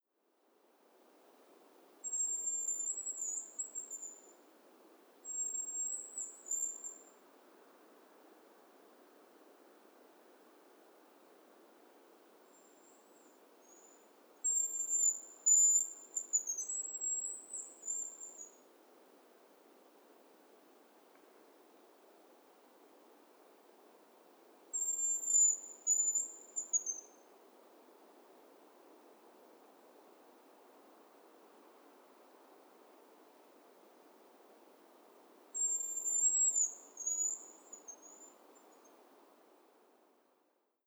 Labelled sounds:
Hazel Grouse (Tetrastes bonasia)
- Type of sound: song
- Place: Vindeln, Vindeln Municipality, Västerbottens län, Sweden
- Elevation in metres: 170
- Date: 2019-03-13 05:00